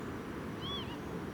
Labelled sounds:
Northern Lapwing (Vanellus vanellus)
- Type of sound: nocturnal flight call
- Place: Osona (near Prats de Lluçanès), Barcelona, Catalunya, Spain
- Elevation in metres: 700
- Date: 2022-03-02 22:00